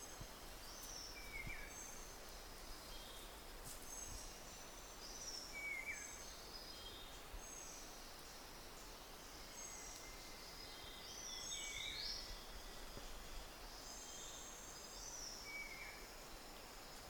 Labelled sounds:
White-breasted Wood Wren (Henicorhina leucosticta)
- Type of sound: song
- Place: TCU Research Station, Costa Rica
- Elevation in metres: 600
- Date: 2011-03-18 07:15